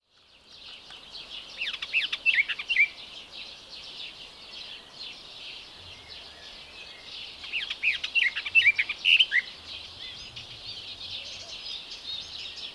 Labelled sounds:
Western Orphean Warbler (Curruca hortensis)
- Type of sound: song
- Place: Lortess, Guetar, Gafsa, Tunisia
- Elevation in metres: 220
- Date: 2015-05-17 13:30